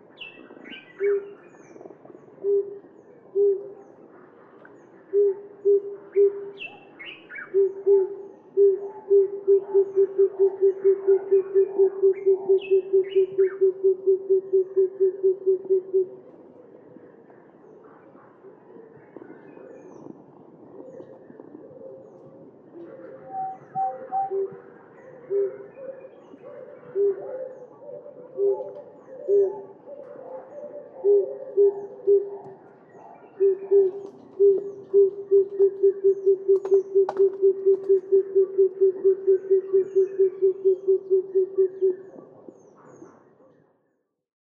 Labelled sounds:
Tambourine Dove (Turtur tympanistria)
- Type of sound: song